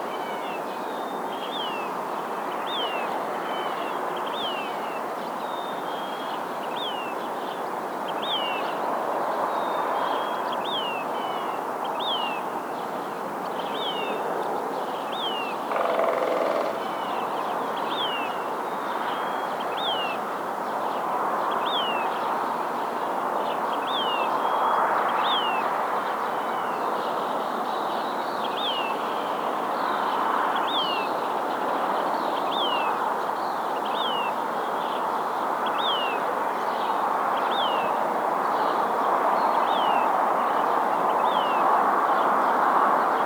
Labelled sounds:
Say's Phoebe (Sayornis saya)
- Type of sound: song